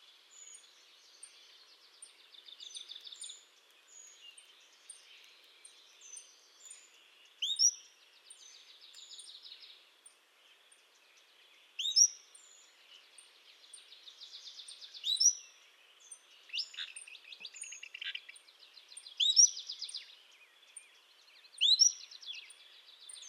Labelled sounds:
Cordilleran Flycatcher (Empidonax occidentalis)
- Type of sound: call